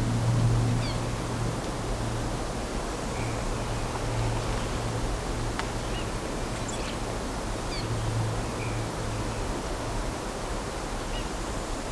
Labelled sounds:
Chestnut-breasted Chlorophonia (Chlorophonia pyrrhophrys)
- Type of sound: song